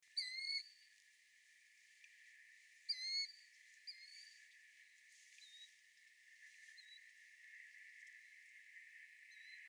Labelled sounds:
Killdeer (Charadrius vociferus)
- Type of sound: call
- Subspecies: vociferus
- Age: adult
- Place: Humedal de San Bernardino, Mexico
- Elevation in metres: 2200
- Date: 2021-10-18 18:30